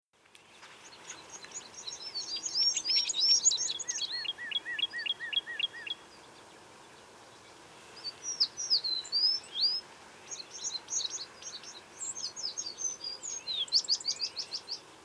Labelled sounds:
American Tree Sparrow (Spizelloides arborea)
- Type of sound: song
- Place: Richardson Nature Center, Hennepin, Minnesota, United States
- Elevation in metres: 280
- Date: 2013-03-31 07:00
- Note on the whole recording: In this track, most of the birds from the flock in XC127999 are out foraging in the grasses. Only a few birds are left behind and singing in the bushes, so it's possible to focus on just a single song at a time. Windy, cold, and overcast. Filtered low frequencies slightly for wind, traffic, and airplane noise. Recorded with Olympus LS-10S and homemade parabolic reflector